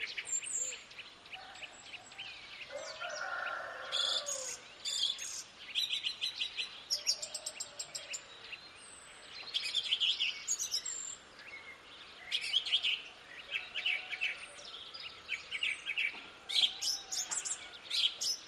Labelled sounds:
Song Thrush (Turdus philomelos)
- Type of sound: song